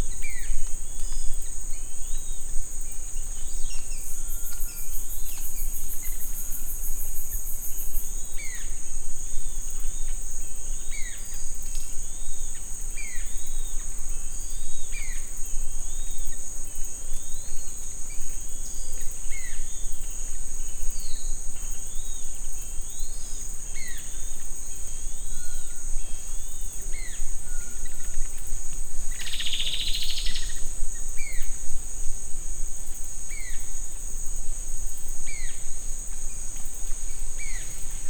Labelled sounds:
Striped Woodcreeper (Xiphorhynchus obsoletus)
- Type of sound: call, song
- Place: Matraca trail, Inirida, Guainia, Colombia
- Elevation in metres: 100
- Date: 2018-11-11 16:16